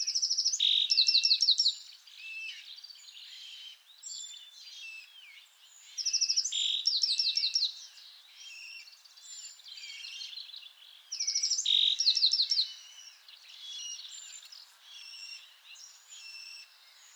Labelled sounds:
Hepatic Tanager (Piranga hepatica)
- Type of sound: begging call